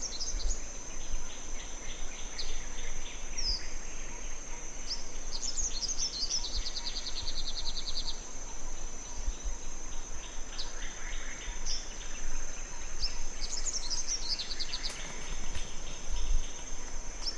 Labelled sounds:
Northern Double-collared Sunbird (Cinnyris reichenowi)
- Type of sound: song